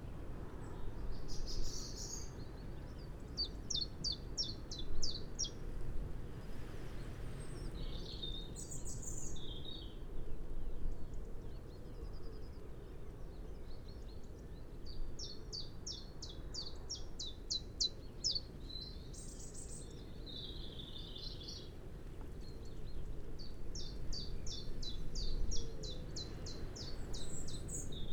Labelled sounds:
Common Chiffchaff (Phylloscopus collybita)
- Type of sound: song